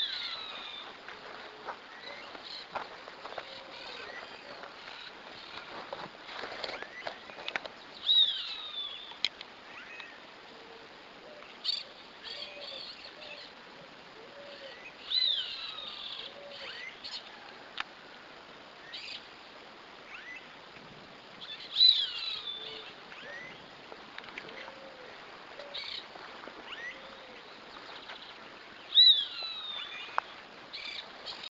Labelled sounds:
Roadside Hawk (Rupornis magnirostris)
- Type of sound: call